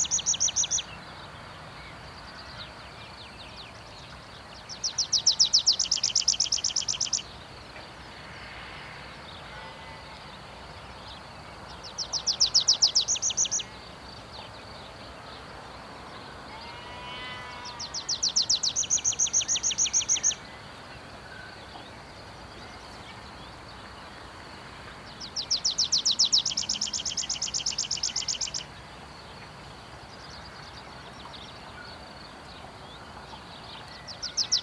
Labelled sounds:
Tree Pipit (Anthus trivialis)
- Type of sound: song